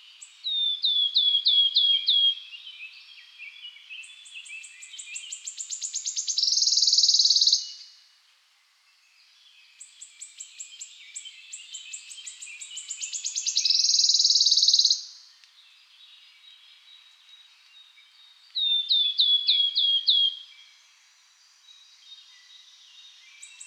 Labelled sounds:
Wood Warbler (Phylloscopus sibilatrix)
- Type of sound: song